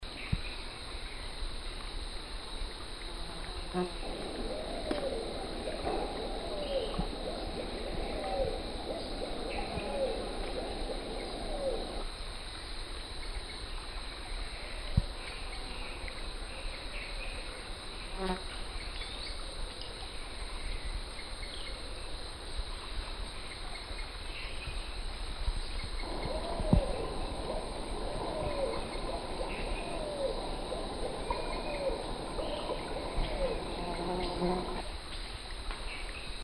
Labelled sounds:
Pale-vented Pigeon (Patagioenas cayennensis)
- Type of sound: song
- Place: Tapauá, Amazonas, Brazil
- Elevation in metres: 70
- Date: 2012-08-09 08:30